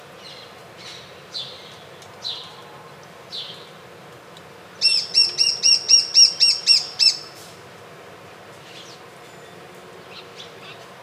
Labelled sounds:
Lesser Spotted Woodpecker (Dryobates minor)
- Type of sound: song
- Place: Montpellier, Hérault, Occitanie, France
- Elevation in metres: 40
- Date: 2023-08-24 07:28